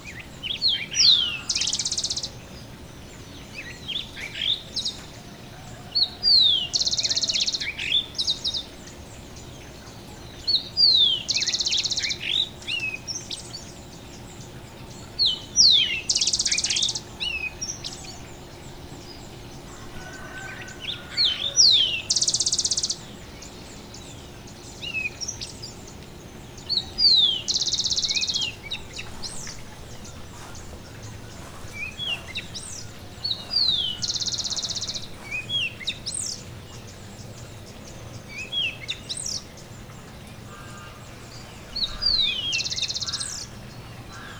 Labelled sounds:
Rufous-collared Sparrow (Zonotrichia capensis)
- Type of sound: song
- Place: Puembo, Distrito Metropolitano de Quito, Pichincha, Ecuador
- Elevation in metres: 2500
- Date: 2023-02-16 06:05